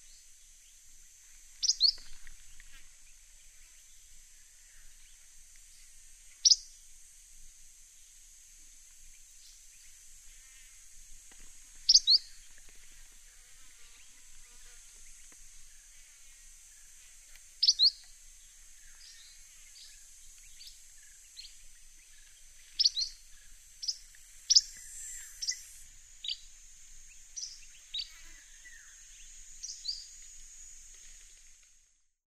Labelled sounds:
Yellow-bellied Hyliota (Hyliota flavigaster)
- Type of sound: call